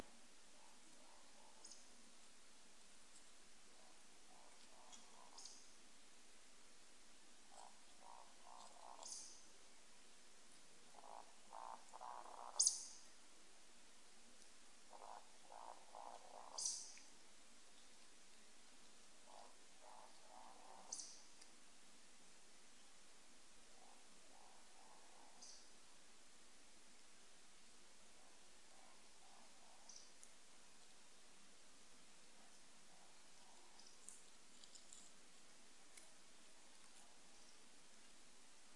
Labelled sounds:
Eurasian Woodcock (Scolopax rusticola)
- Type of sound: flight call
- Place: Stolowe Mts. NP, Kudowa-Zdrój, kłodzki, Województwo dolnośląskie, Poland
- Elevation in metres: 750
- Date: 2022-06-24 03:10